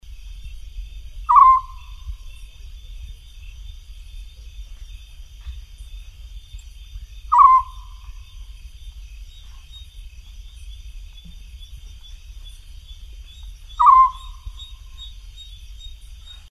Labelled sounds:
African Scops Owl (Otus senegalensis)
- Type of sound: call
- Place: Lake Mburo National Park, Uganda
- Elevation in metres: 1250
- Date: 2003-10-29 19:30